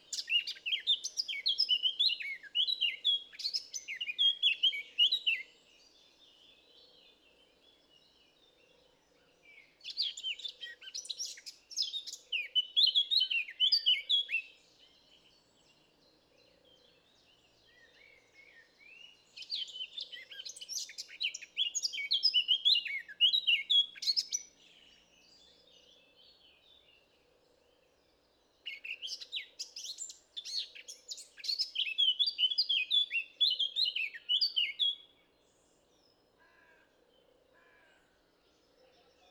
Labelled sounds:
Eurasian Blackcap (Sylvia atricapilla)
- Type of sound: song